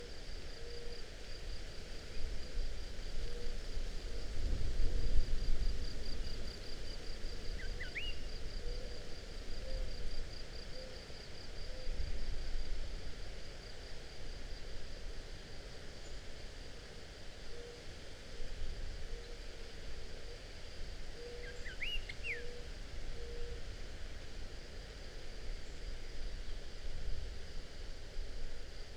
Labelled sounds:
Baltimore Oriole (Icterus galbula)
- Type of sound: call, song
- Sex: female, male
- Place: Smoky Valley Ranch, Logan County, Kansas, United States
- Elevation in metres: 837
- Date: 2018-06-20 09:03
- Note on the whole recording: Baltimore Oriole male singing and then visiting nest, where the female performs a chatter call as she leaves the nest. Habitat is dry riverbed with grassy-sand understory and mature cottonwoods